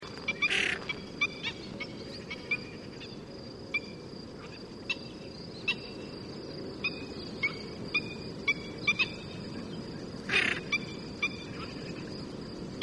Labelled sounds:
Common Pochard (Aythya ferina)
- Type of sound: call
- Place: Torres de Segre, Segrià, Catalunya, Spain
- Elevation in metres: 120
- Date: 2022-08-13 11:00